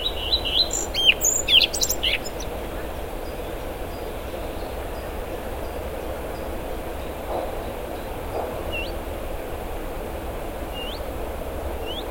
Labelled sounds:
Common Redstart (Phoenicurus phoenicurus)
- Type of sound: song